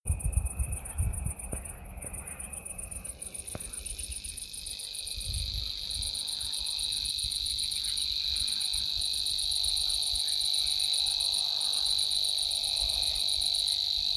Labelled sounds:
Savi's Warbler (Locustella luscinioides)
- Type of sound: song
- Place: Gornji Andrijevci, Općina Sibinj, Brod-Posavina County, Croatia
- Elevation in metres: 80
- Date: 2022-07-11 01:00